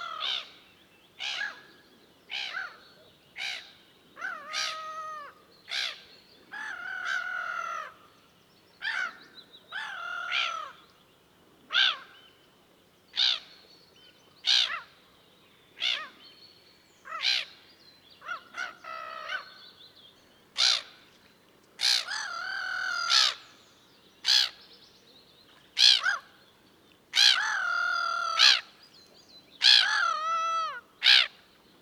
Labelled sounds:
Black-headed Gull (Chroicocephalus ridibundus)
- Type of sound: song